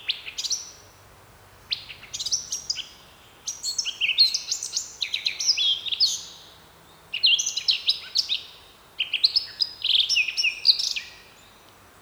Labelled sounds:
Eurasian Blackcap (Sylvia atricapilla)
- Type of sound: song